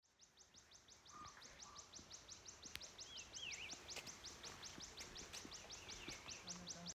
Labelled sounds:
Chinese Leaf Warbler (Phylloscopus yunnanensis)
- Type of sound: call
- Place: Lianhua Mountain Gansu Province, China
- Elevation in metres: 3000
- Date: 2022-06-27 16:37